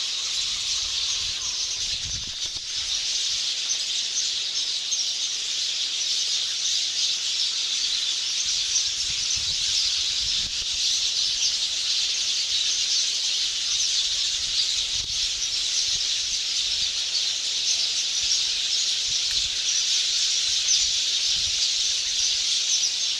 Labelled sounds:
House Sparrow (Passer domesticus)
- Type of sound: call